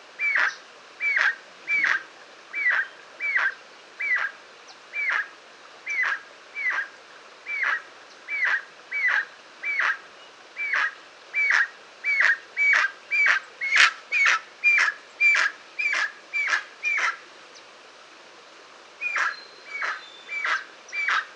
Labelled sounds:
Red-faced Guan (Penelope dabbenei)